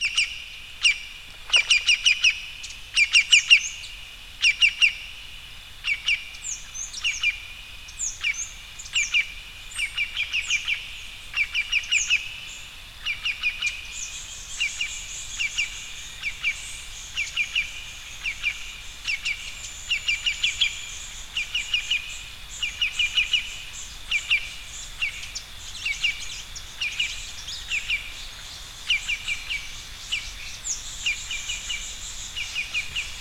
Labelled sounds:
Campo Flicker (Colaptes campestris)
- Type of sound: call
- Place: Carmo road, Rio de Janeiro, Brazil
- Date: 2004-07-28 09:45
- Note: ID certainty 100%. (Archiv. tape 325 side B track 11 seq. A)